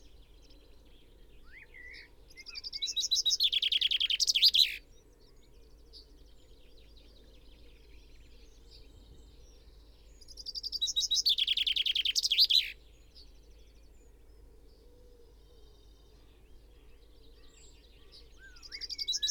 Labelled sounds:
Common Chaffinch (Fringilla coelebs)
- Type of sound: song
- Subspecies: coelebs
- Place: Ryedale District, (near Helperthorpe), North Yorkshire, England, United Kingdom
- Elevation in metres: 80
- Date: 2019-04-19 05:33